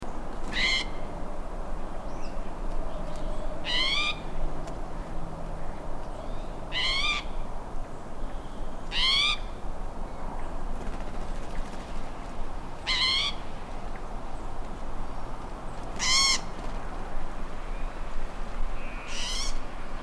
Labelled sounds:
Spotted Towhee (Pipilo maculatus)
- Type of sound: Recorded on a Marantz PMD661 recorder using a Sennheiser ME66 microphone. playback-used:no